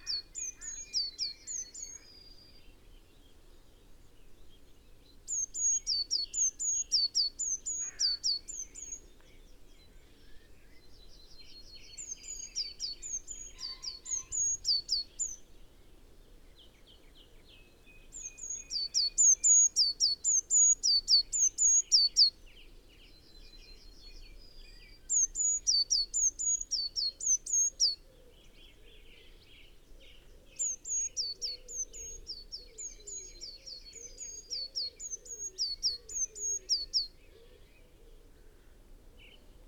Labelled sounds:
Eurasian Blue Tit (Cyanistes caeruleus)
- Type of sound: call